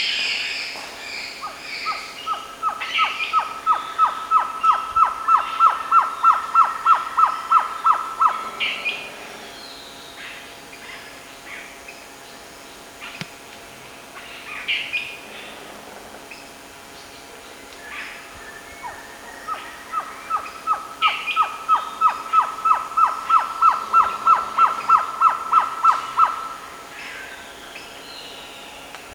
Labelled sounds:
Green-backed Trogon (Trogon viridis)
- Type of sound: song